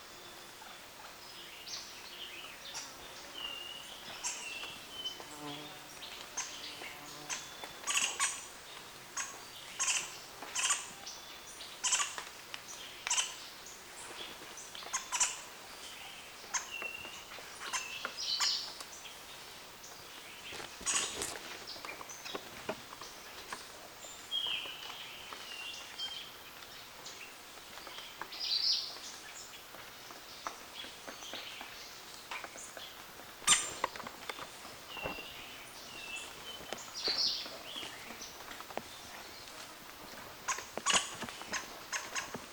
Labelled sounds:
Pale-billed Woodpecker (Campephilus guatemalensis)
- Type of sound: call